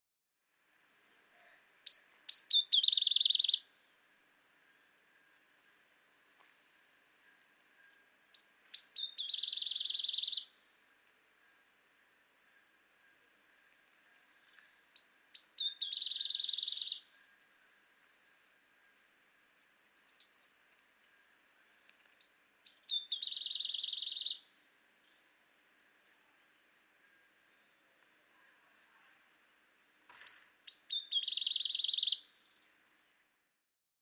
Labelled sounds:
Barratt's Warbler (Bradypterus barratti)
- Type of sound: song
- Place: Sani Pass road, Kwazulu-Natal, South Africa
- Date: 2014-10-28 09:00